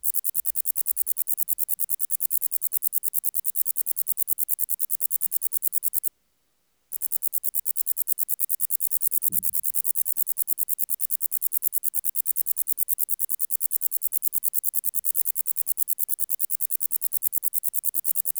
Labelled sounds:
Croatian Meadow Bush-cricket (Bicolorana kraussi)
- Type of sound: calling song